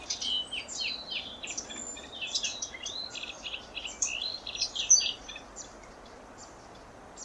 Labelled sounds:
Eurasian Reed Warbler (Acrocephalus scirpaceus)
- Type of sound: song
- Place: Estuário do Âncora, Caminha, Viana do Castelo, Portugal
- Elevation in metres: 0
- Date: 2024-03-24 09:23